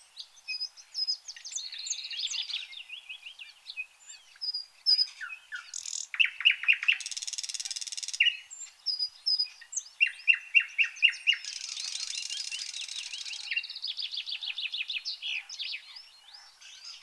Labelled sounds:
Thrush Nightingale (Luscinia luscinia)
- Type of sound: song